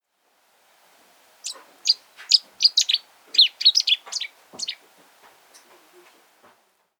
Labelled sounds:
Cetti's Warbler (Cettia cetti)
- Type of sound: song
- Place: Arrondissement d'Arles (near Saintes-Maries-de-la-Mer), Bouches-du-Rhone, Provence-Alpes-Côte d'Azur, France
- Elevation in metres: 0
- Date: 2021-09-13 14:20